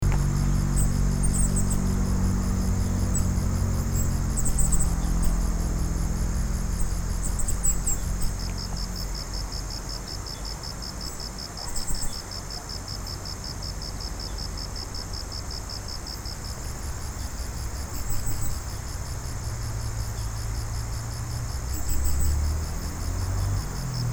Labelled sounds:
Pygmy Hanging Parrot (Loriculus exilis)
- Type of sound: call
- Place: Tapakolintang, Sulawesi (near Kotamobagu/Dumoge Bone), Indonesia
- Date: 2011-08-15 09:40